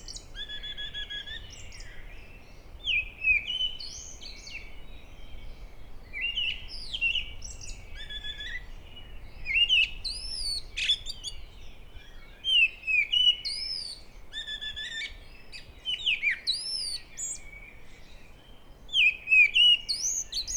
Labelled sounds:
Great Thrush (Turdus fuscater)
- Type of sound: call